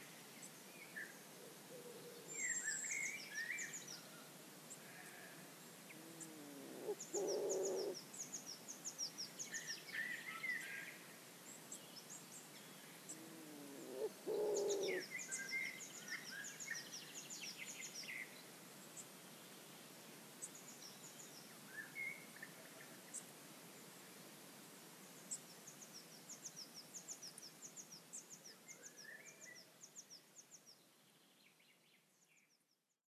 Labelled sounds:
Common Wood Pigeon (Columba palumbus)